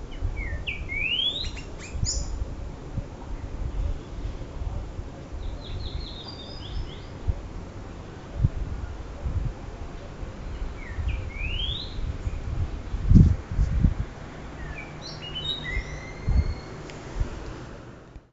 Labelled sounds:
Cinnamon-bellied Saltator (Saltator grandis)
- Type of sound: song